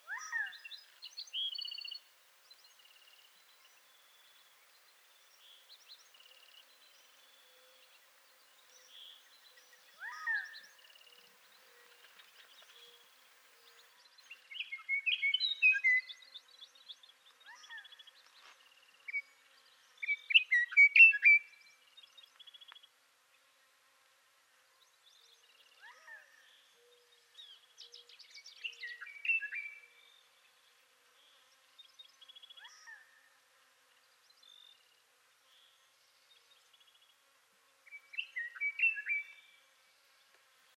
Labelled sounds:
Scott's Oriole (Icterus parisorum)
- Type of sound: song